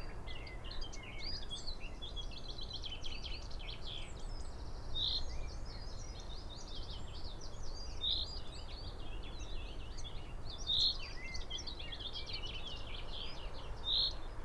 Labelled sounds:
Common Chaffinch (Fringilla coelebs)
- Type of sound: song